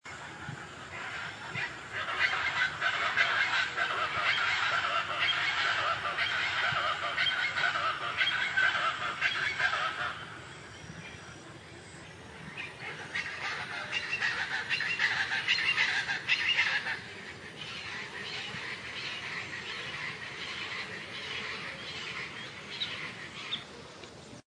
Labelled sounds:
Chaco Chachalaca (Ortalis canicollis)
- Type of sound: call
- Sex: female, male
- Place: Along Río Guaycurú, Bermejo Department, Chaco Province, Argentina
- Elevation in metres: 60
- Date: 2000-08-22 06:00
- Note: Territorial calls at dawn along the river